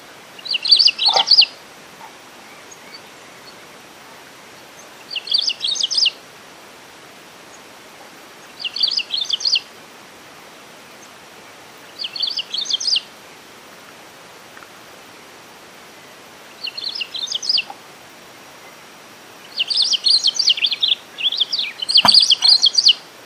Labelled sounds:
Black-throated Saltator (Saltatricula atricollis)
- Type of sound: song
- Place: Santa Rita do Novo Destino, Goiás, Chácara Jayrson, Brazil
- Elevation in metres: 500
- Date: 2019-06-14 7:04